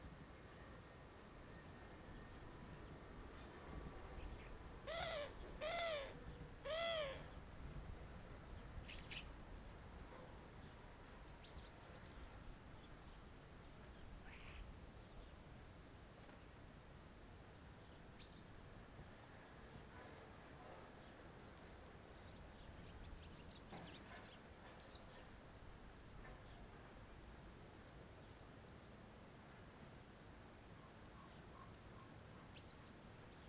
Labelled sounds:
White Wagtail (Motacilla alba)
- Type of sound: call
- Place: Gmina Krzemieniewo (near Bojanice), leszczyński, Wielkopolskie, Poland
- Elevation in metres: 100
- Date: 2020-08-29 13:00